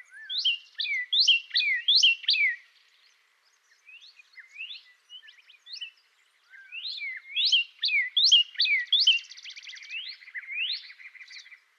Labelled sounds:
Pyrrhuloxia (Cardinalis sinuatus)
- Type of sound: song